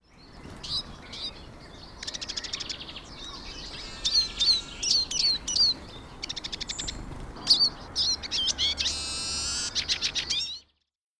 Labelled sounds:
Eurasian Siskin (Spinus spinus)
- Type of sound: call, song
- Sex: male
- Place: Ireland (near Bangor), Ards and North Down, Northern Ireland, United Kingdom
- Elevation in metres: 30
- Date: 2021-03-17 08:30
- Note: During winter, Siskins use two types of calls. Flying birds, even high overhead, give away their presence with shrill ‘zinging’ notes that can be rendered ‘see-you’ but are more condensed and suggest the slip of a pen [clear at 0:04]. At rest, flocks break into a ‘tippy-tappy’ chorus [0:2 and 0:06] . If enough join in, the acoustic is reminiscent of a hail shower. Commencing in late winter, small parties become vocal and males start to sing as early as January. Even lone males, if they are feeding in an area likely to attract others, hold forth for days, especially in fine weather. True song is a fast chatter, interspersed with random repetitions of the zinging flight call. In truth, the overall effect is hardly melodic and not particularly loud. The bird seems to be in too much of a hurry to produce anything memorable. However, among the undistinguished chatter there is a stand-out note. It is an 'elasticated' nasal wheeze, tagged on to a burst of twittering [0:04 and 0:08]. The tone is so ‘negative’ (phonetically, it sounds like ‘nay’) that it suggests the bird is scoring out (erasing) its last ‘musical’ note. Among the overall energetic racket, Siskins also include a short chatter that is very reminiscent of Fieldfare’s ‘garden shears’ chatter [0:09, after wheeze]